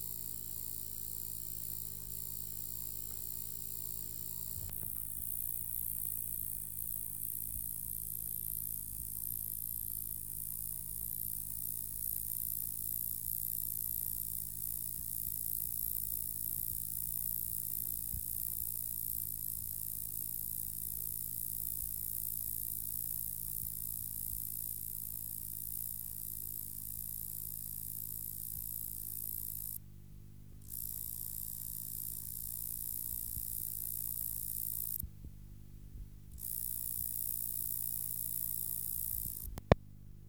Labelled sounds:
Roesel’s Bush-cricket (Roeseliana roeselii)
- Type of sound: calling song